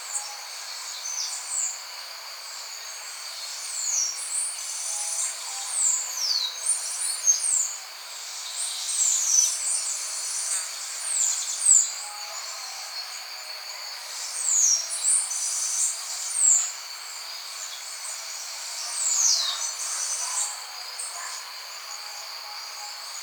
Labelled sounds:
Bananaquit (Coereba flaveola)
- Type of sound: song